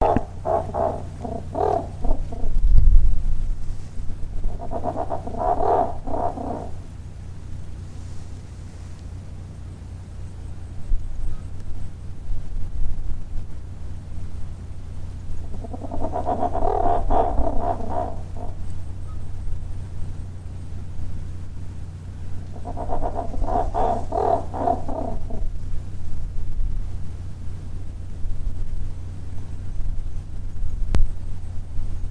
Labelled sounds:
Chaco Owl (Strix chacoensis)
- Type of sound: song
- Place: Parque Nacional Teniente Enciso, Boqueron, Paraguay
- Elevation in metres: 260
- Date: 2016-09-13 19:00
- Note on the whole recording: Two birds responding them